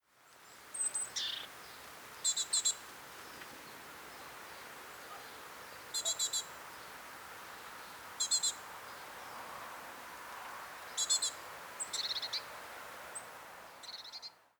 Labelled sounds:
Great Tit (Parus major)
- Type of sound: call
- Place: Tychy, Tychy, śląskie, Poland
- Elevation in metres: 260
- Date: 2020-01-21 09:40
- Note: City park, high pass filter 2500 Hz 6 dB, ZOOM H1n